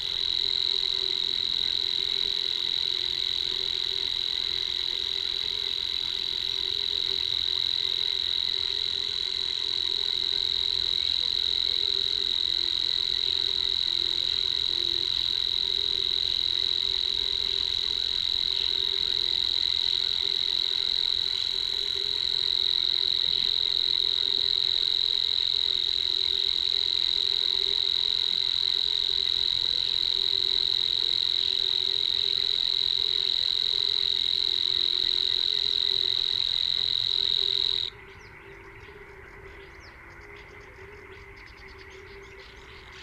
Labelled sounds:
Savi's Warbler (Locustella luscinioides)
- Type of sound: song